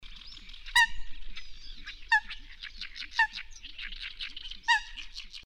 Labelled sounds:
Eurasian Coot (Fulica atra)
- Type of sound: call
- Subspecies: atra
- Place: Terkhiin Tsagaan Nuur, Mongolia
- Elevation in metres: 2100
- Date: 2013-06-08 21:08